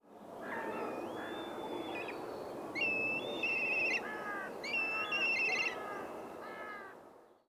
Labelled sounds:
Black Kite (Milvus migrans)
- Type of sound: call
- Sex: male
- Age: adult
- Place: Santander (near Riosapero), Cantabria, Cantabria, Spain
- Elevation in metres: 110
- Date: 2023-04-13 9:30
- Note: Territorial male perched, with aggressive calls for another bird (male?). Female in the nest